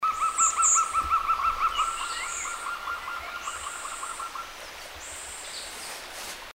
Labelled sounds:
Ward's Trogon (Harpactes wardi)
- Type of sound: song
- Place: Kori La, Mongar, Bhutan
- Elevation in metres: 2400
- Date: 2012-11-19 11:30
- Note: Two pairs seen here in primary forest with plenty of climbers. I caught the last part of the males song and you can hear some of the playback behind his song. They were first found by their song by another group and when I went back to find them an hour later we used playback to relocate them. This was about 500 meters down from the pass